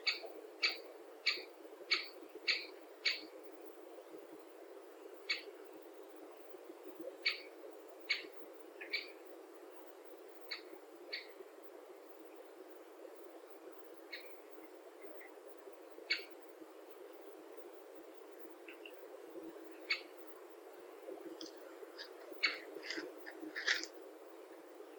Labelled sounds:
Great Spotted Woodpecker (Dendrocopos major)
- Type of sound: alarm call